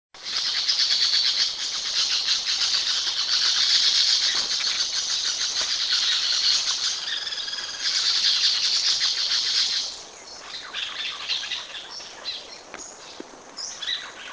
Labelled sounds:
Orange-chinned Parakeet (Brotogeris jugularis)
- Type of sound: song
- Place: desierto de la Tatacoa_Huila, Colombia
- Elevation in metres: 400
- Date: 2011-05-12 08:00